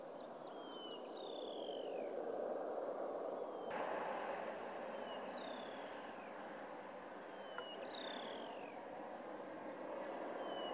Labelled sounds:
African Rock Pipit (Anthus crenatus)
- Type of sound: song
- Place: Grysrand, Luckhoff, Free State, South Africa
- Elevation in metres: 1200
- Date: 2012-08-24 07:30